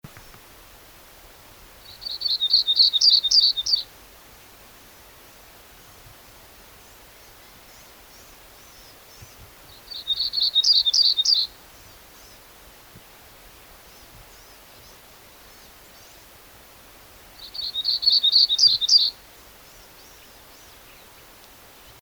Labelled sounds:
Black-throated Grey Warbler (Setophaga nigrescens)
- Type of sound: song
- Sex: male
- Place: Nye County, Nevada, United States
- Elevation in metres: 1900
- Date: 2019-06-06 07:30
- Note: About 10m away in Pinyon-juniper forest